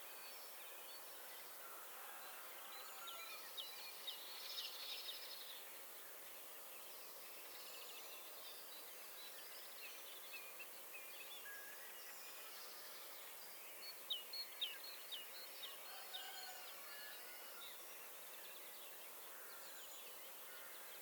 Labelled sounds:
Common Blackbird (Turdus merula)